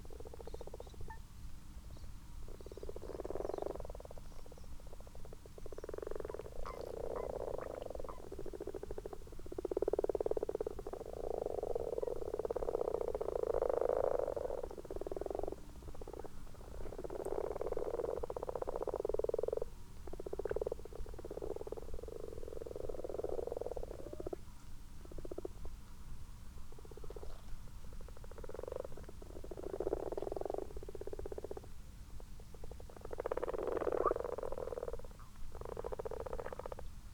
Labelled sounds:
Common Frog (Rana temporaria)
- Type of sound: advertisement call